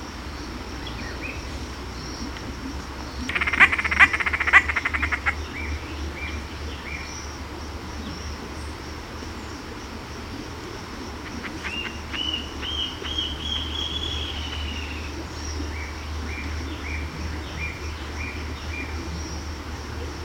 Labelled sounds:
Henna-capped Foliage-gleaner (Clibanornis rectirostris)